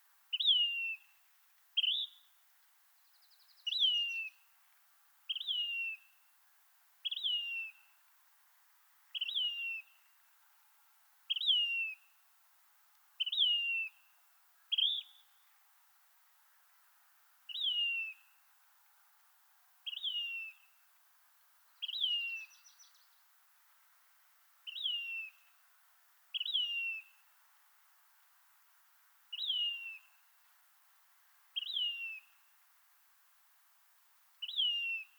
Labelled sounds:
Say's Phoebe (Sayornis saya)
- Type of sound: song